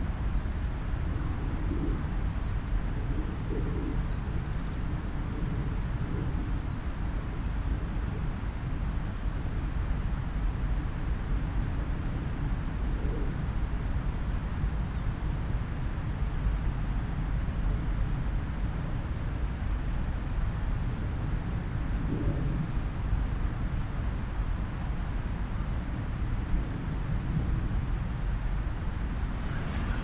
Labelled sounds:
Common Reed Bunting (Emberiza schoeniclus)
- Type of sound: call